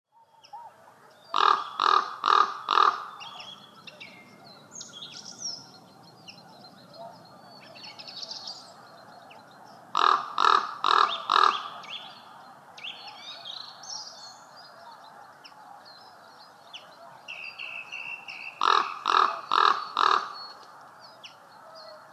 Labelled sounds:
Northern Raven (Corvus corax)
- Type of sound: call
- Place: Saunja, Noarootsi Parish, Lääne maakond, Estonia
- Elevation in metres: 0
- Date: 2017-03-26 06:56
- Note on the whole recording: In nesting area Recorded from webcam White-tailed eagle (Merikotkas) Saunja bay, Lääne County, Estonia